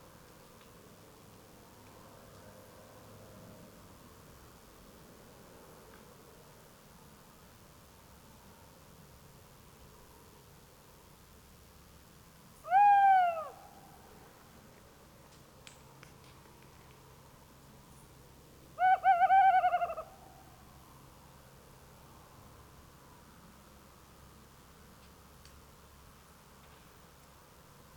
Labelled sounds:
Tawny Owl (Strix aluco)
- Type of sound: song